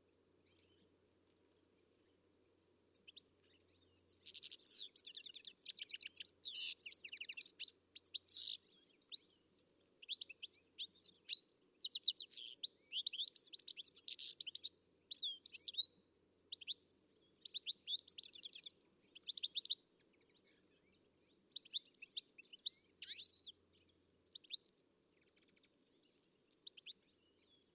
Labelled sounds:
European Goldfinch (Carduelis carduelis)
- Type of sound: song